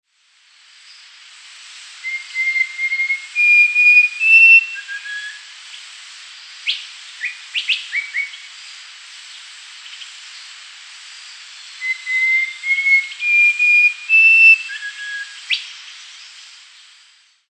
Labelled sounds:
Rufous-crowned Babbler (Malacopteron magnum)
- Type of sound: song
- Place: Bala, Thailand
- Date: 2003-07-26